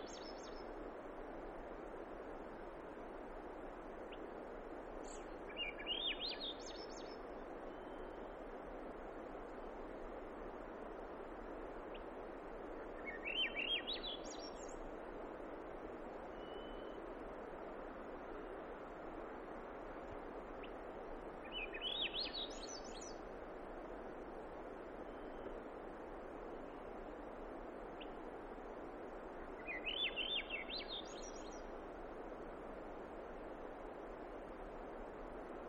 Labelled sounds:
Swainson's Thrush (Catharus ustulatus)
- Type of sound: song